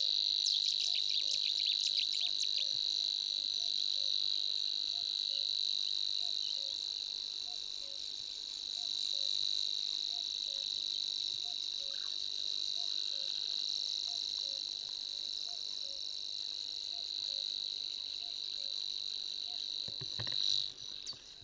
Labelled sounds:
Savi's Warbler (Locustella luscinioides)
- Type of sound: song